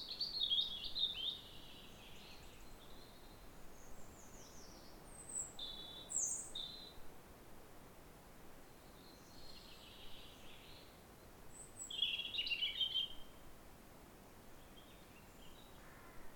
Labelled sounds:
European Robin (Erithacus rubecula)
- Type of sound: song